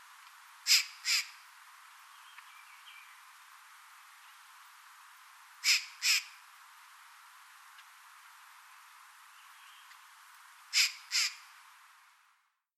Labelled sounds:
Fasciated Wren (Campylorhynchus fasciatus)
- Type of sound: call
- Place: Vilcabamba, Loja, Ecuador
- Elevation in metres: 1200
- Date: 2014-12-14 16:30